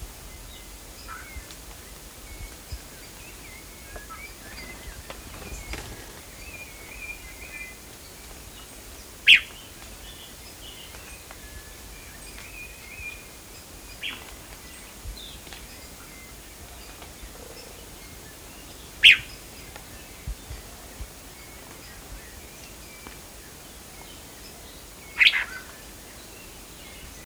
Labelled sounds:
Olivaceous Elaenia (Elaenia mesoleuca)
- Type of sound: song